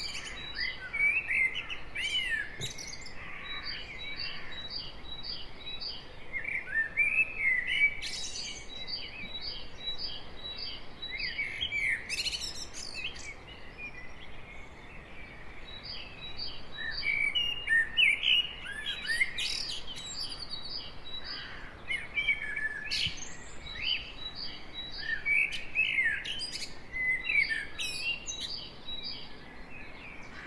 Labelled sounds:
Common Blackbird (Turdus merula)
- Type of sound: song